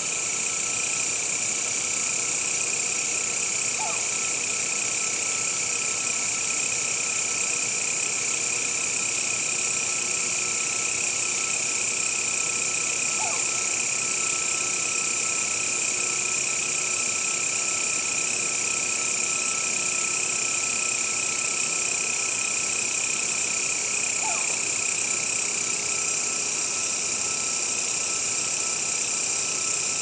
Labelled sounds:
Collared Scops Owl (Otus lettia)
- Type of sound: song